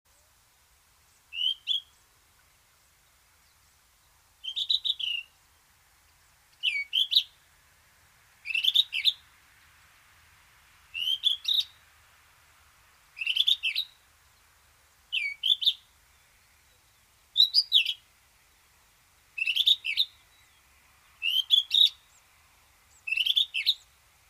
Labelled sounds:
Rufous-tailed Scrub Robin (Cercotrichas galactotes)
- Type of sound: song
- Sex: male
- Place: bollullos par del condado, huelva, andalucía, Spain
- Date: 2016-06-25
- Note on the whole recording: Parte 2 de 5. Sesión de canto del macho tercero grabado en la zona. posado en un naranjo cerca de la autopista. Grabado en una zona de secano donde se mezclan viñedos y olivares